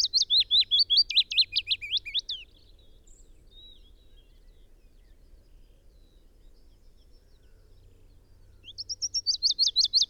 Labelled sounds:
Willow Warbler (Phylloscopus trochilus)
- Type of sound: song